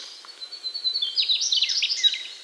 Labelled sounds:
Mugimaki Flycatcher (Ficedula mugimaki)
- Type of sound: song
- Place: Murino, Slyudyansky District, Irkutskaya oblast', Russian Federation
- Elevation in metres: 460
- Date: 2019-06-19 14:00